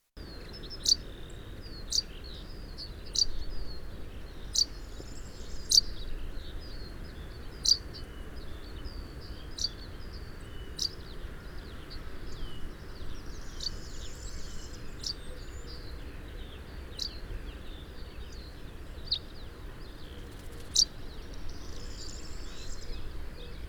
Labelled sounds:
Common Chaffinch (Fringilla coelebs)
- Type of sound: call
- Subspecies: coelebs
- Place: Ryedale District (near Weaverthorpe), North Yorkshire, England, United Kingdom
- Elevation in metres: 100
- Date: 2018-04-25 06:12